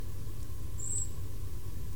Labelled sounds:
Common Blackbird (Turdus merula)
- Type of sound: flight call, nocturnal flight call
- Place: Great Britain (near Hunmanby), North Yorkshire, England, United Kingdom
- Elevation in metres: 60
- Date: 2021-03-20 04:30